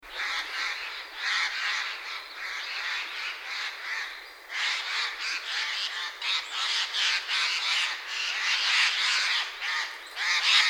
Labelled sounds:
Eurasian Jay (Garrulus glandarius)
- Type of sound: call
- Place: Gmina Lipowiec Kościelny, mławski, mazowieckie, Poland
- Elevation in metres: 150
- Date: 2017-03-13 10:00
- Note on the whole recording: A group of seven individuals